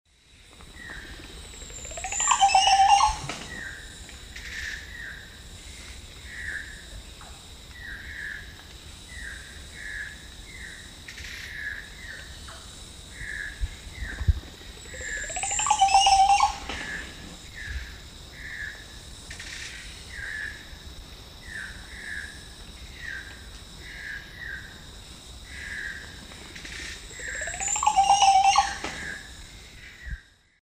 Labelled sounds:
Green Oropendola (Psarocolius viridis)
- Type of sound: song
- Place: Sucumbíos: 'La Selva Jungle Lodge', n bank Río Napo, Ecuador
- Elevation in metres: 220
- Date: 1994-09-06